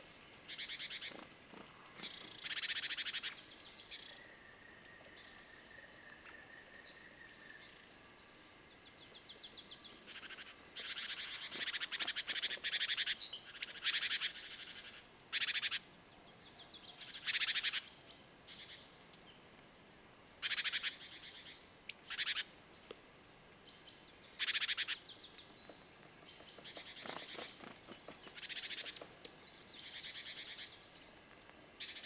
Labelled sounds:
Great Tit (Parus major)
- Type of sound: call